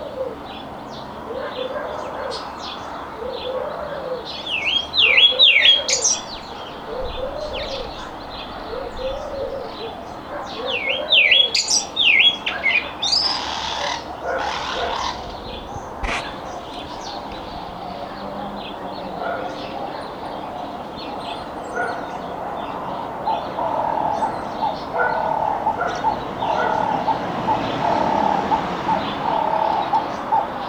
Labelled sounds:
Karoo Thrush (Turdus smithi)
- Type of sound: song